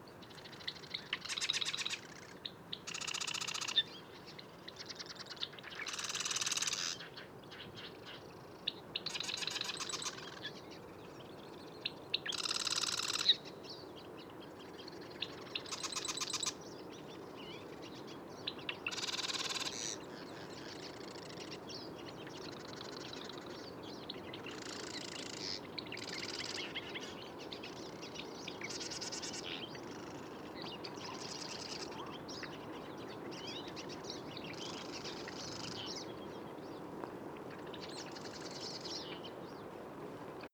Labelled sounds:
Marsh Wren (Cistothorus palustris)
- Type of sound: song